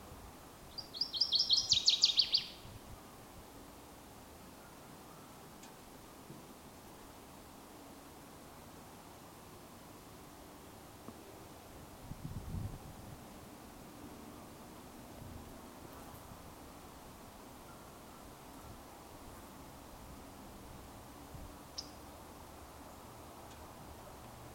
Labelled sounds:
Northern Waterthrush (Parkesia noveboracensis)
- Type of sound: song